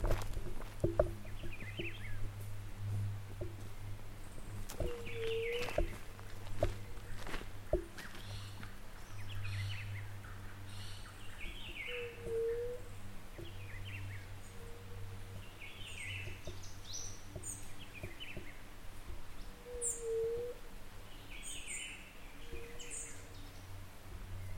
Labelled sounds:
White-tipped Dove (Leptotila verreauxi)
- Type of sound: song
- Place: Distracción, La Guajira, Colombia
- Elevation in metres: 500
- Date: 2016-07-01 16:00
- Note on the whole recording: Individual was not seen clearly. It was sighted near a trail at forest edge of tropical dry forest. Recording distance was aprox 10 meters